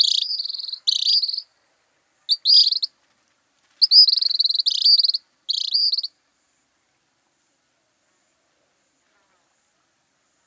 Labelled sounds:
Grey Kingbird (Tyrannus dominicensis)